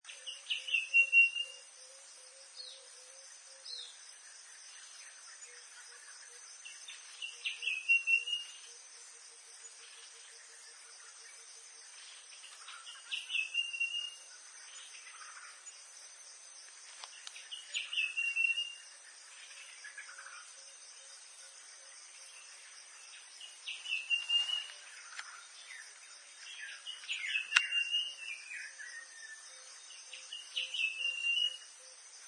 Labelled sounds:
Puvel's Illadopsis (Illadopsis puveli)
- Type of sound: song
- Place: Road to Sushen forest, Central, Ghana
- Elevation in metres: 180
- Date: 2018-01-20 08:30
- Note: Singing from dense farmbush